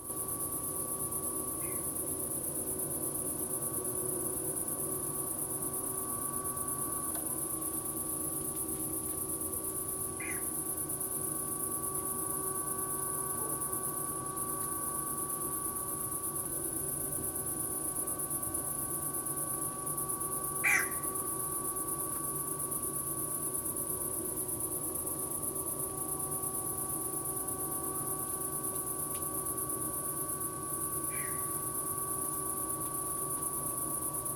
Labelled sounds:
Little Bittern (Ixobrychus minutus)
- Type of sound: flight call, nocturnal flight call
- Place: Coudray, Mayenne, Pays de la Loire, France
- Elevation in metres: 70
- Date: 2021-08-13 00:30